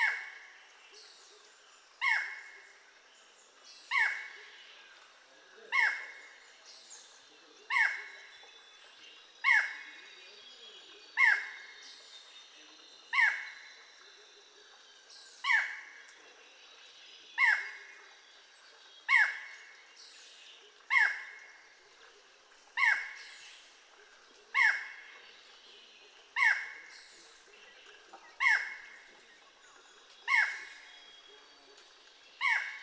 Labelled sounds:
Barred Forest Falcon (Micrastur ruficollis)
- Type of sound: song